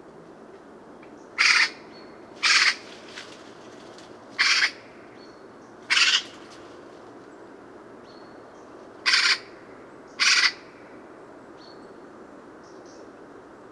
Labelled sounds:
Eurasian Magpie (Pica pica)
- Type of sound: call